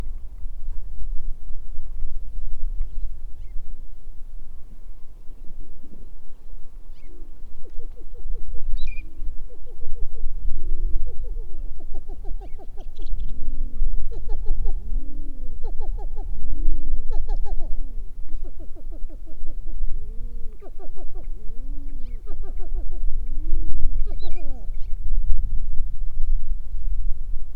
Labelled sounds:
Giant Coot (Fulica gigantea)
- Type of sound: call
- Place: Parinacota, Lauca NP, CH, Chile
- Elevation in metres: 4400
- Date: 2005-10-12 07:05
- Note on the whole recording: Habitat: Lake. Weather: Clear, sunny. Distance to observer: 40m. Id-ed by: Sight. Sex of main vocalizer: ?. Number vocalizing: 1